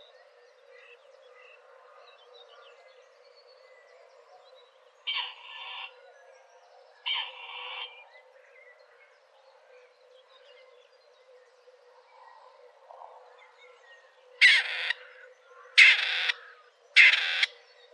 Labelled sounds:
Grey Partridge (Perdix perdix)
- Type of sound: song